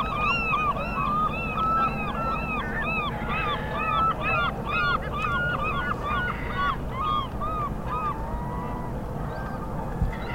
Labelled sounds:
Glaucous-winged Gull (Larus glaucescens)
- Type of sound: call